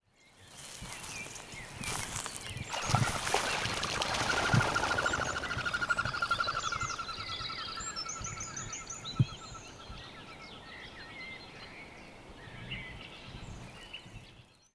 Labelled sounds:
Common Goldeneye (Bucephala clangula)
- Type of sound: flight call
- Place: Tooma, Jõgeva Parish, Jõgeva County, Estonia
- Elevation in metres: 80
- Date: 2023-04-18 06:00